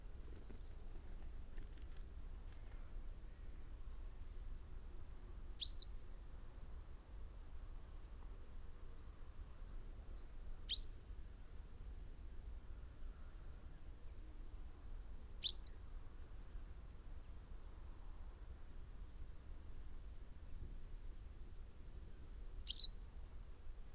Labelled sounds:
Western Yellow Wagtail (Motacilla flava)
- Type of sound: call
- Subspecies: flavissima
- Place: Ryedale District (near Helperthorpe), North Yorkshire, England, United Kingdom
- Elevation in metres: 90
- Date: 2018-07-24 07:53